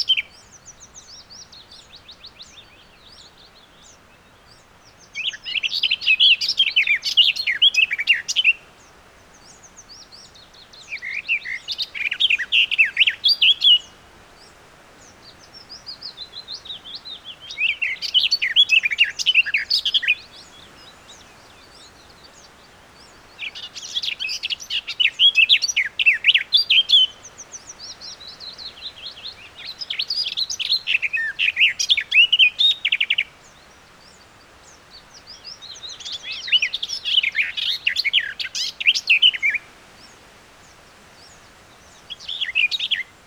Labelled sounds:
Garden Warbler (Sylvia borin)